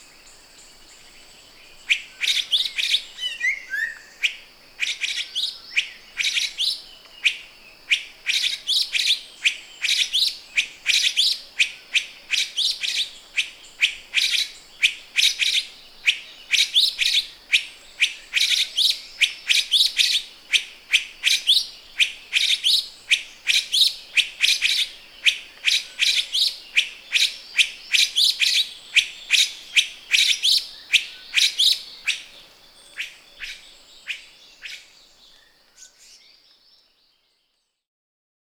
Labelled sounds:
Philippine Fairy-bluebird (Irena cyanogastra)
- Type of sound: song